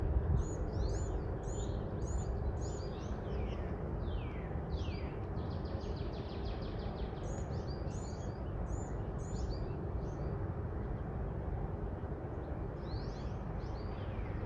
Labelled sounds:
Blue-grey Gnatcatcher (Polioptila caerulea)
- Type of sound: call
- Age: adult
- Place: Bethlehem, Northampton County, Pennsylvania, United States
- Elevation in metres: 90
- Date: 2021-04-23 10:06